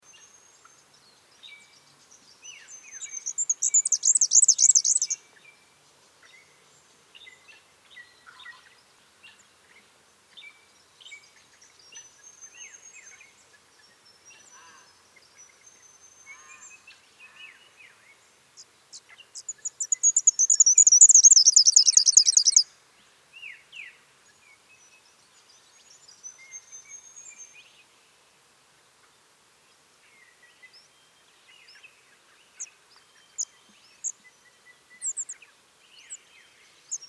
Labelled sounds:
Superb Fairywren (Malurus cyaneus)
- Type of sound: flight call, song
- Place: Eugenana, Devonport City Council, Tasmania, Australia
- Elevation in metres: 30
- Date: 2019-09-10 09:30